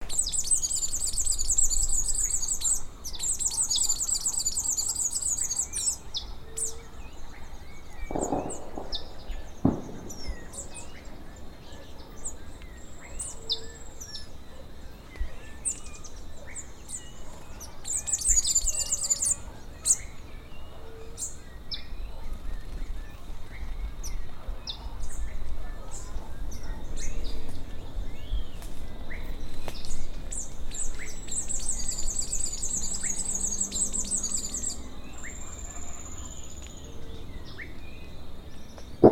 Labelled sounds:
Scrub Tanager (Stilpnia vitriolina)
- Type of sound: song
- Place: Vereda Vella Vista Alto, Barbosa, Colombia
- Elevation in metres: 1800
- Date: 2018-12-31 07:50